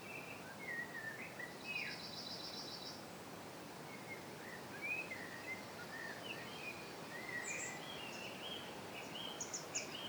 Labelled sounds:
Common Blackbird (Turdus merula)
- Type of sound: song